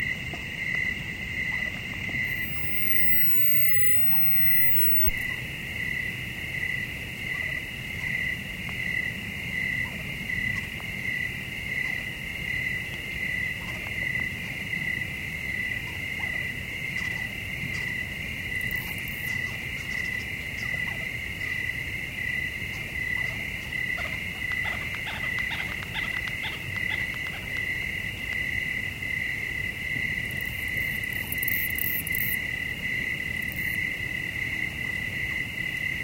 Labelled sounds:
Western Screech Owl (Megascops kennicottii)
- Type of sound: alarm call, begging call, bill snapping
- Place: Granite Gate, Mt. Lowe Road, San Gabriel Mountains, Los Angeles County, California, United States
- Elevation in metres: 1200
- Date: 2016-07-05 21:10